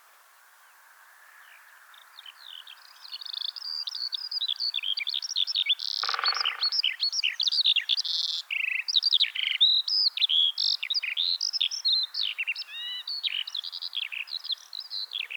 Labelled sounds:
Eurasian Skylark (Alauda arvensis)